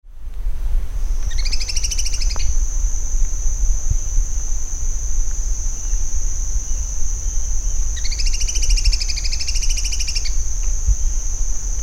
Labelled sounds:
Gold-ringed Tanager (Bangsia aureocincta)
- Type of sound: song
- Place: Montezuma Peak Road, Pueblo Rico, Risaralda, W Andes - Tatama National Park, Colombia
- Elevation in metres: 1950
- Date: 2010-02-04 10:15